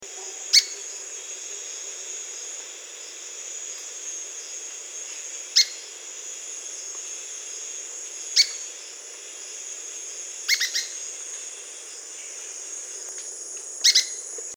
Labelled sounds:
Cinnamon-crested Spadebill (Platyrinchus saturatus)
- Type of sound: call
- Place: Cristalino Jungle Lodge, MT, Brazil
- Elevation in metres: 250
- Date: 2009-08-16 13:30